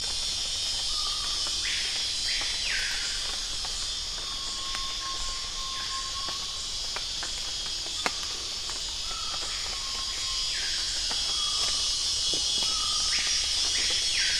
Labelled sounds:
White-throated Tinamou (Tinamus guttatus)
- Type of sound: call
- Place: Bacia 157, Santarem, Brazil
- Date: 2011-02-01 08:27
- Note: Primary forest